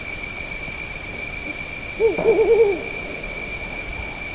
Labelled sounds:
Brown Wood Owl (Strix leptogrammica)
- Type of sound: call
- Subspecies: indranee
- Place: Tamhini, Pune, India
- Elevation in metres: 600
- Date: 2011-03-16 02:47